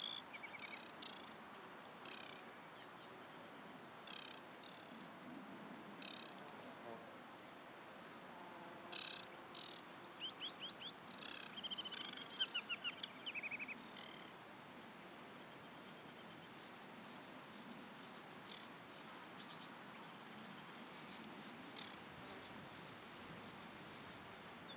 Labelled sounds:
Aquatic Warbler (Acrocephalus paludicola)
- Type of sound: song